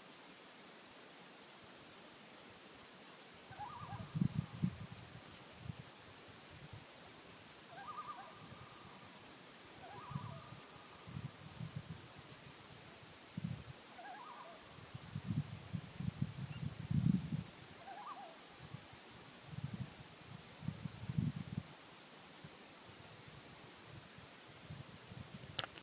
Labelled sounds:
Common Loon (Gavia immer)